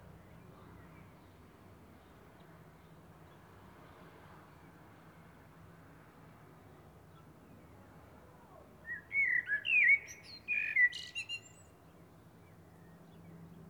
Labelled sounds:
Common Blackbird (Turdus merula)
- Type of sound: song